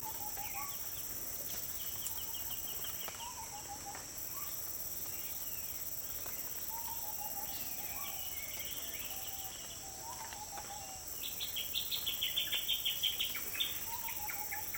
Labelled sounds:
White-browed Scimitar Babbler (Pomatorhinus schisticeps)
- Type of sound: song
- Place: Bazarghat F.V., Karimganj, Assam, India
- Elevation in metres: 50
- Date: 2015-10-04 07:00
- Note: There were two birds in the background calling to each other - at regular intervals throughout the recording and a bird in a bush calling in the foreground near the end of the recording